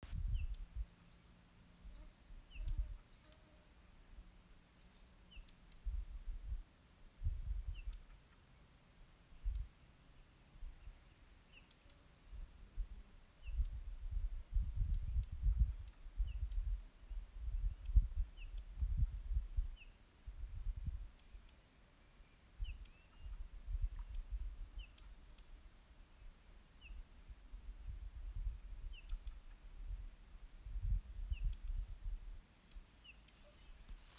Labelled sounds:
Whinchat (Saxicola rubetra)
- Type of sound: call
- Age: adult
- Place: Uppsala, Uppsala län, Sweden
- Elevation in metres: 10
- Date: 2020-06-20 23:00
- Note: With food to nestlings